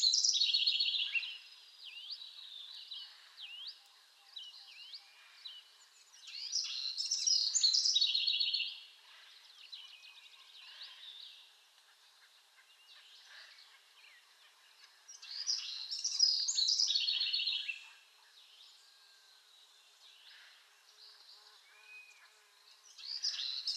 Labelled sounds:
House Wren (Troglodytes aedon)
- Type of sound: song